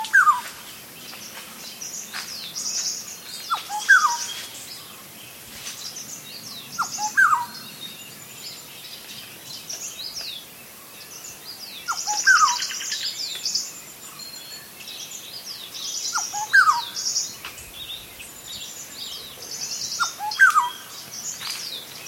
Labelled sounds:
Black-hooded Oriole (Oriolus xanthornus)
- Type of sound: song
- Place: Kalavande, Chiplun, India
- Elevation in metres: 130
- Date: 2011-05-01 09:47